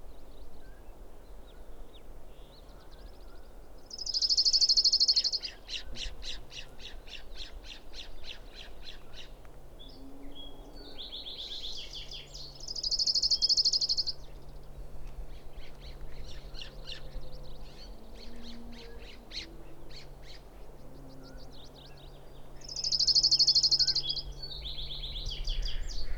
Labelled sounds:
Orange-crowned Warbler (Leiothlypis celata)
- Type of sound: song